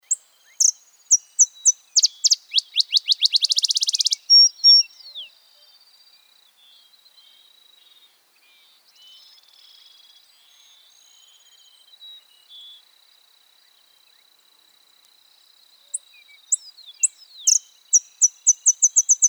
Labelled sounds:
Botteri's Sparrow (Peucaea botterii)
- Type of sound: song
- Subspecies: arizonae
- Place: Las Cienegas National Conservation Area, Arizona, United States
- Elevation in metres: 1400
- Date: 2011-08-19 07:23